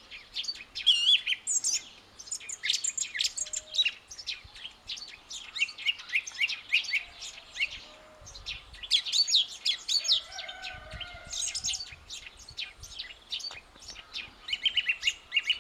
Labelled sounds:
Song Thrush (Turdus philomelos)
- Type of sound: song